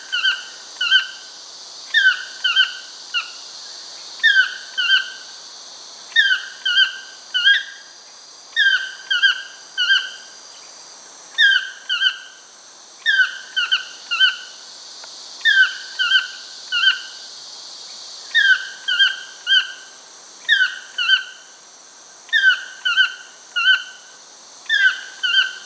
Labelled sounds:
Yellow-throated Toucan (Ramphastos ambiguus)
- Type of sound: song